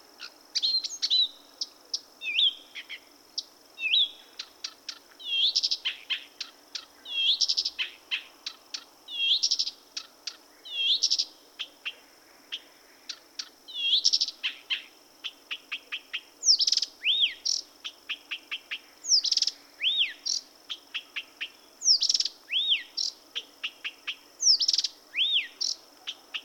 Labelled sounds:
Blyth's Reed Warbler (Acrocephalus dumetorum)